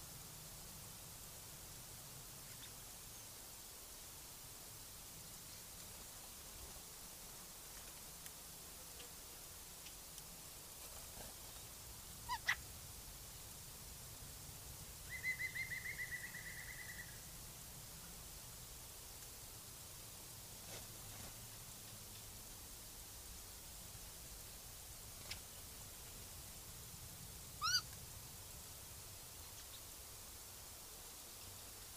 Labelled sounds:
Fieldfare (Turdus pilaris)